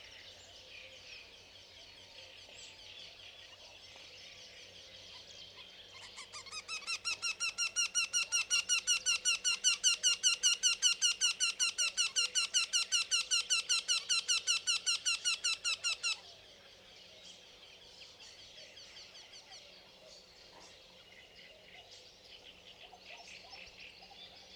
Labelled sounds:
Eurasian Wryneck (Jynx torquilla)
- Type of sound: song